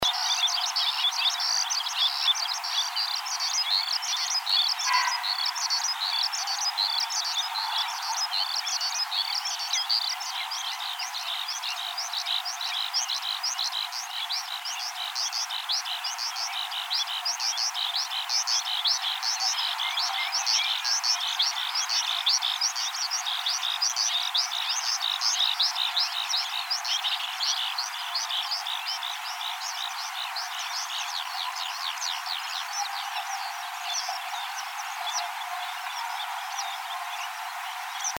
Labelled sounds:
Oriental Skylark (Alauda gulgula)
- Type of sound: song
- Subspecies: coelivox
- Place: Dadeng Island, Xiamen, Fujian Province, China
- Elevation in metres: 0
- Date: 2016-04-30 10:30